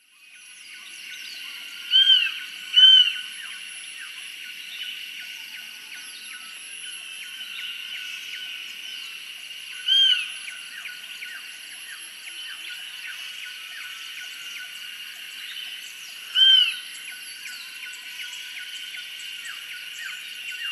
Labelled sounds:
Banded Woodpecker (Chrysophlegma miniaceum)
- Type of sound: call
- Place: Jerantut, Pahang, Malaysia
- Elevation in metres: 150
- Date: 2014-02-04 07:00